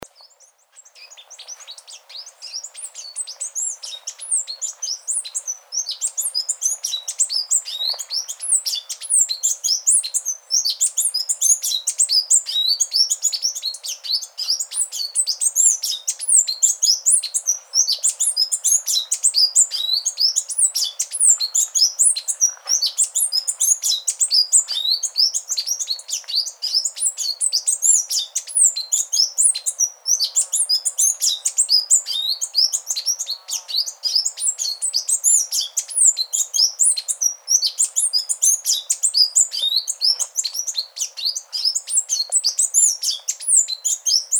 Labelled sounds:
Rufous-browed Hemispingus (Poospiza rufosuperciliaris)
- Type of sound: song
- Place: Carpish Tunnel, near Huanuco, Peru
- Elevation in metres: 2750
- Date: 2010-05-26 11:50
- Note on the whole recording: Song in response to playback (of itself). Bird very responsive, perched about 4 m up in shrubs near crest of ridge